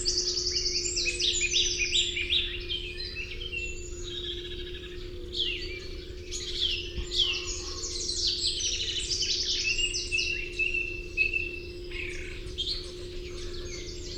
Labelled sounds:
Song Thrush (Turdus philomelos)
- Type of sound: song